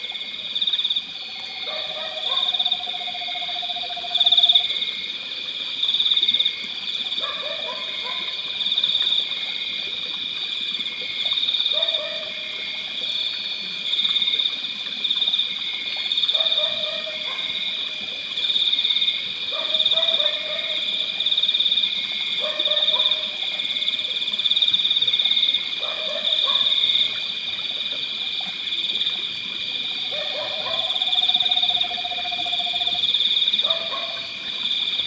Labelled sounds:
Foothill Screech Owl (Megascops roraimae)
- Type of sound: song
- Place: Plataforma, San Martin, Peru
- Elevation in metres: 1600
- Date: 2022-11-08 19:30